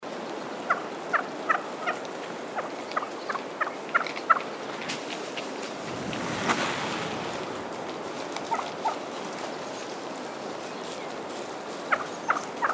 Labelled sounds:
Wild Turkey (Meleagris gallopavo)
- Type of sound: female calling, male display
- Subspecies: merriami
- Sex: female, male
- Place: Madera Canyon, Santa Cruz Co., Arizona, United States
- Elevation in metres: 1500
- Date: 2018-04-12 10:17